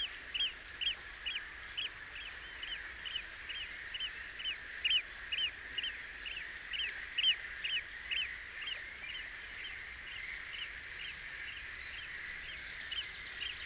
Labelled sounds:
Eurasian Oystercatcher (Haematopus ostralegus)